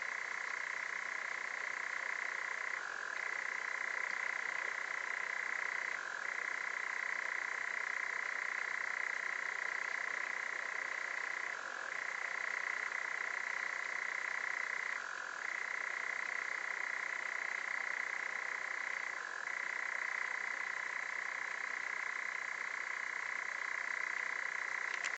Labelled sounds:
European Nightjar (Caprimulgus europaeus)
- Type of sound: song